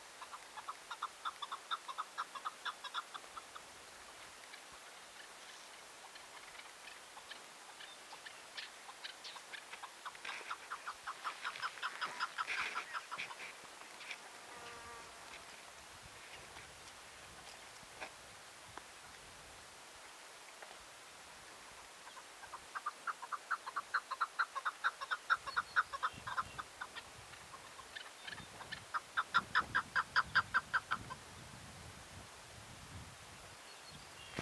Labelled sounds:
Chukar Partridge (Alectoris chukar)
- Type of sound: song
- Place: Sogety Valley. Enbekshikazakh District, Almaty Province, Kazakhstan
- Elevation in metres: 1300
- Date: 2018-05-04 08:00